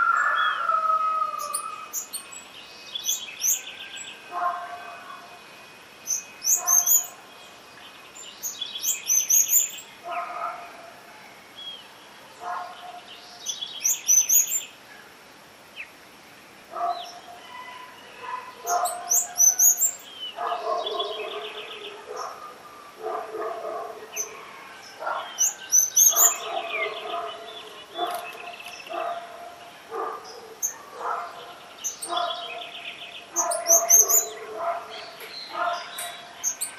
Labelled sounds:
Crowned Slaty Flycatcher (Griseotyrannus aurantioatrocristatus)
- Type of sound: song